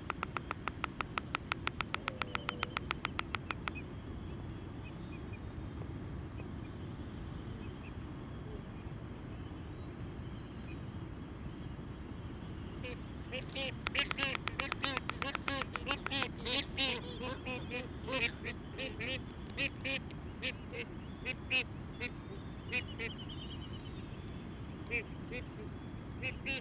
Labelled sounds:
Black-footed Albatross (Phoebastria nigripes)
- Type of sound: call